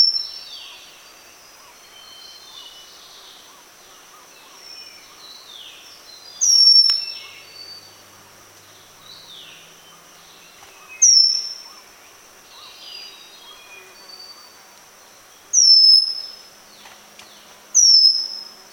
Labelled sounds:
White-crowned Forktail (Enicurus leschenaulti)
- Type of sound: call